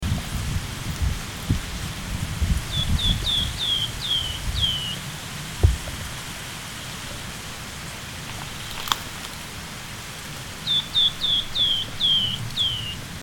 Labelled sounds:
Jerdon's Babbler (Chrysomma altirostre)
- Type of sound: call
- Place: Dighaltarang, Tinsukia District, Assam, India
- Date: 1998-01-03
- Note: one bird calling